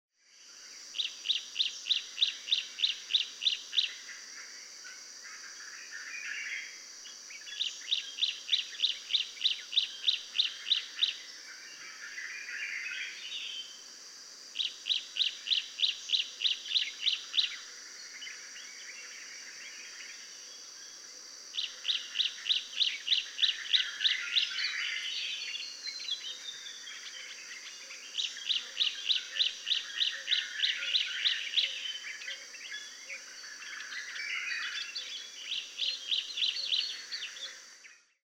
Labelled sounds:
Buff-throated Apalis (Apalis rufogularis)
- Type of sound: song
- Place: Mad Man's crossing, Jimbe drainage, North-western province, Zambia
- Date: 2019-09-22 08:30